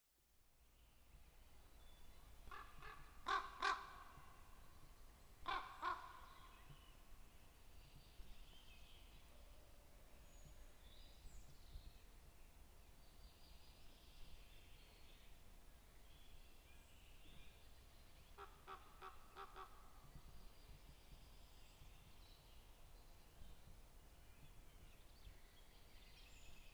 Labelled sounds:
Northern Raven (Corvus corax)
- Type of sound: call, flight call
- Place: Naturpark Stromberg-Heuchelberg, Baden-Württemberg, Germany
- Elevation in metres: 400
- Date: 2018-03-19
- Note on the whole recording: Two Ravens, first in flight, then perched, at least 50 metres distance between the calling birds. Close to presumed nestsite. Not exact location due to conservation